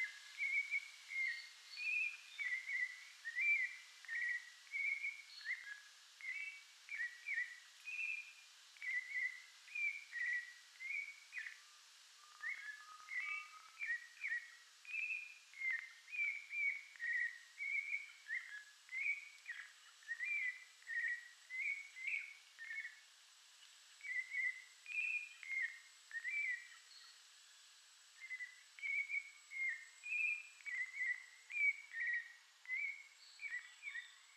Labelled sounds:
Hauxwell's Thrush (Turdus hauxwelli)
- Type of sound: song